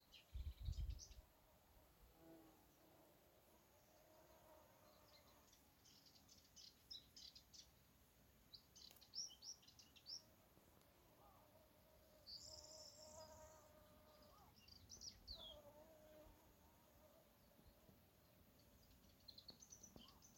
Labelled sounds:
Eastern Subalpine Warbler (Curruca cantillans)
- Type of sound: call, song
- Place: San Giovanni in Fiore, Province of Cosenza, Calabria, Italy
- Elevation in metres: 1100
- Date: 2021-05-30 13:38
- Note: vetr